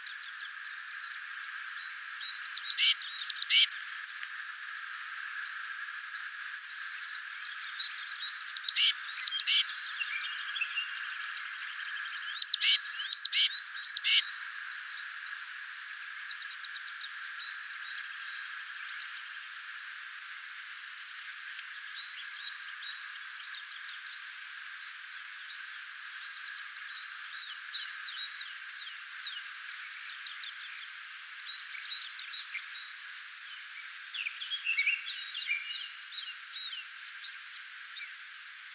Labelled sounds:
Great Tit (Parus major)
- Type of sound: call